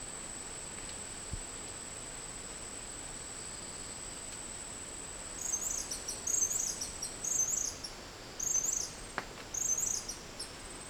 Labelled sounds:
Straight-billed Hermit (Phaethornis bourcieri)
- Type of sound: song